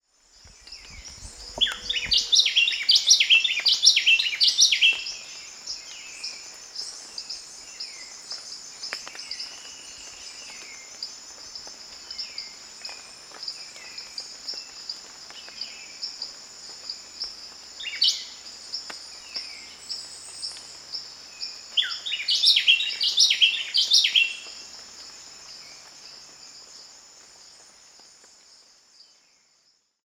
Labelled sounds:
Riverside Wren (Cantorchilus semibadius)
- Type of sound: song
- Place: Esquinas Rainforest Lodge, La Gamba, Puntarenas, Costa Rica
- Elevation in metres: 90
- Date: 2023-07-03 05:29